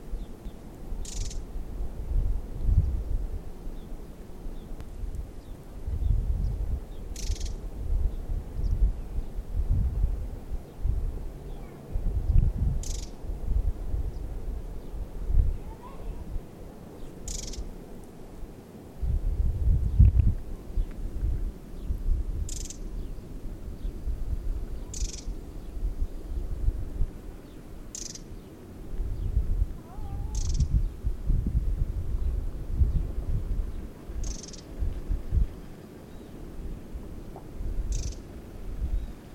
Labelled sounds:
Moltoni's Warbler (Curruca subalpina)
- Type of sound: call
- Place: Port-Saint-Louis-du-Rhône, Bouches-du-Rhône, Provence-Alpes-Côte d'Azur, France
- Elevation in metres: 0
- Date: 2015-04-17 13:30
- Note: Repeated calls given by a migrant bird in a tamarisk tree